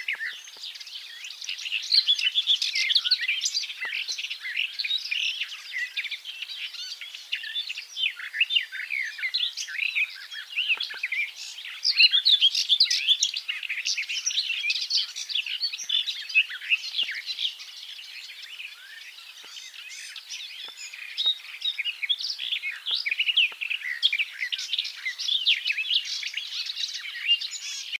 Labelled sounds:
Garden Warbler (Sylvia borin)
- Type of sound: song